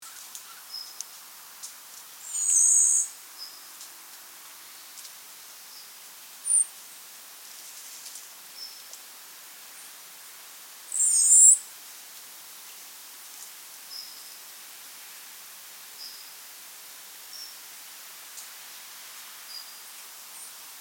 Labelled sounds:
Spotted Towhee (Pipilo maculatus)
- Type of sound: call
- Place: McClellan Ranch Preserve, Santa Clara, California, United States
- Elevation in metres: 100
- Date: 2012-09-05 06:39